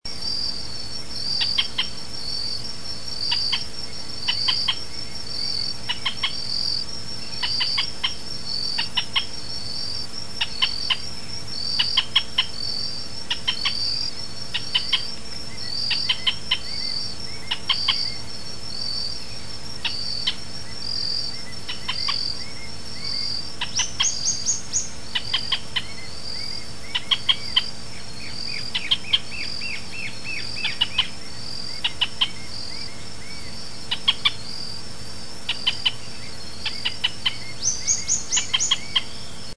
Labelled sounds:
Pinto's Spinetail (Synallaxis infuscata)
- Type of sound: call
- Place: Estação Ecológica de Murici, Alagoas, Brazil
- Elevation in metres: 600
- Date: 2004-10-15